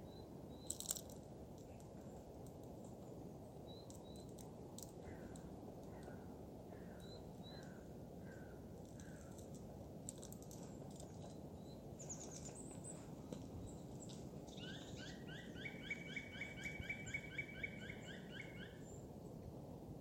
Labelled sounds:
Black Woodpecker (Dryocopus martius)
- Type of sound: call